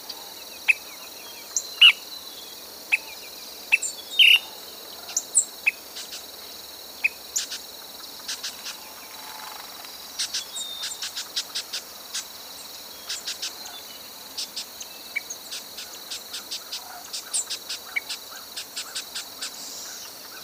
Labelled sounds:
Ash-throated Flycatcher (Myiarchus cinerascens)
- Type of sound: call